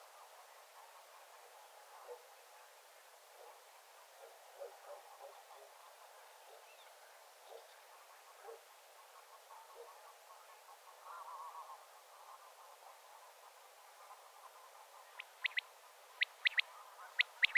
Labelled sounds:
Common Quail (Coturnix coturnix)
- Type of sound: song